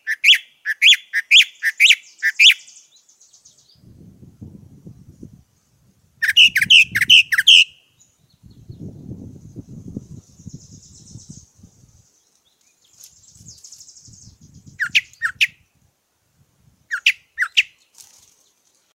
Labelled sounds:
Socorro Mockingbird (Mimus graysoni)
- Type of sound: song